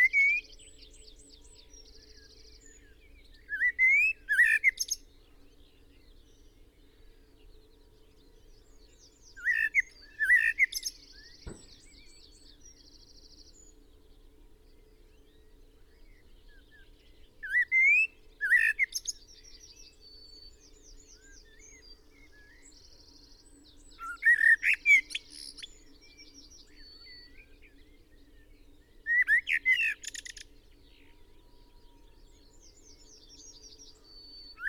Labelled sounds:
Common Blackbird (Turdus merula)
- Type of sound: song